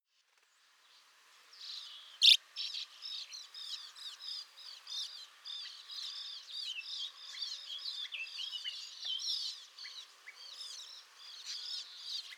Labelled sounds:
Sand Martin (Riparia riparia)
- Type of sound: call, flight call
- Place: Tiszagyenda, Tiszafüred District, Jász-Nagykun-Szolnok, Hungary
- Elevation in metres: 90
- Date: 2021-07-02 5:18